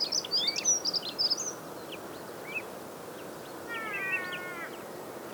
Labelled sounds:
Common Ringed Plover (Charadrius hiaticula)
- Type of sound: call, flight call
- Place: Zwevegem, West-Vlaanderen, Vlaanderen, Belgium
- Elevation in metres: 60
- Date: 2016-03-15 07:25
- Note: two individuals on a migration path